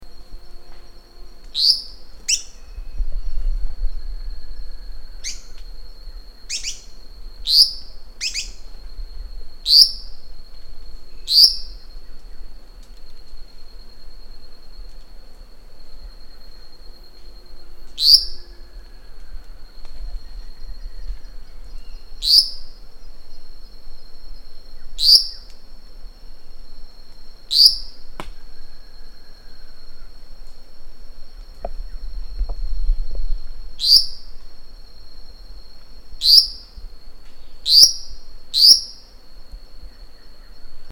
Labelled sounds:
Yellow-olive Flatbill (Tolmomyias sulphurescens)
- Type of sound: song
- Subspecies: sulphurescens
- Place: Reserva Ecológica de Guapi Açu (REGUA), RJ, Brazil
- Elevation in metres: 30
- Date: 2014-08-15 09:40
- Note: Bird moving through secondary forest about 4-6m above the ground, about 10m from mic